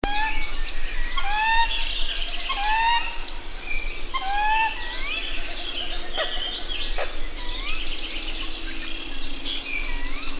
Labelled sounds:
American Coot (Fulica americana)
- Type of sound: call
- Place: 3 km south of Fishing Lake, SK, Canada
- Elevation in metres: 3
- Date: 2013-05-28 07:39